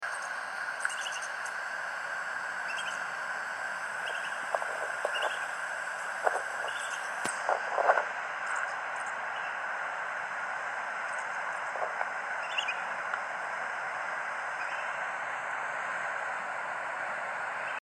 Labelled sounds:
Little Eagle (Hieraaetus morphnoides)
- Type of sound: alarm call, call
- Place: Greenvale, Victoria, Australia
- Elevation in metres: 160
- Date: 2012-08-05 14:00